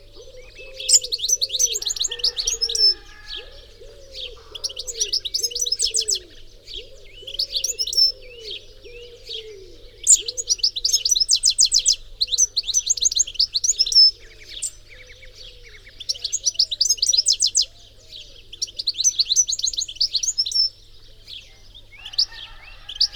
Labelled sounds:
European Goldfinch (Carduelis carduelis)
- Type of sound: song